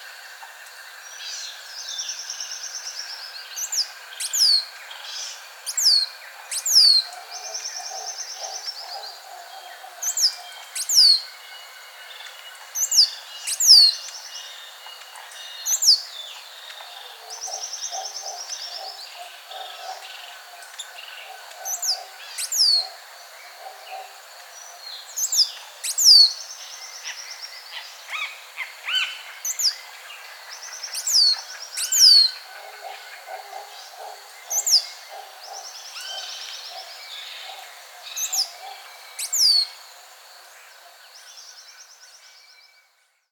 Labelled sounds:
Rose-throated Becard (Pachyramphus aglaiae)
- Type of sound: song